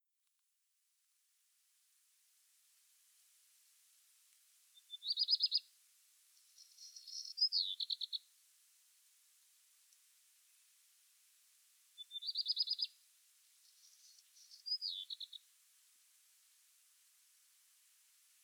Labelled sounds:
Black Redstart (Phoenicurus ochruros)
- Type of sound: song
- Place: Oz, Isère, Auvergne-Rhône-Alpes, France
- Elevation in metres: 2100
- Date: 2018-06-24 10:00
- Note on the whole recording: Audio recorded on iPhone - built-in microphone. Processed using high and low pass filter, amplified and with noise reduction Song from treetop at approximately 10m distance